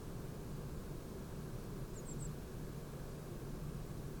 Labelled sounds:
Golden-crowned Kinglet (Regulus satrapa)
- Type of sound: nocturnal flight call
- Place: Cavan-Monaghan (near Millbrook), Peterborough County, Ontario, Canada
- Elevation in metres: 240
- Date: 2021-09-19 04:30
- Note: Nocturnal flight call station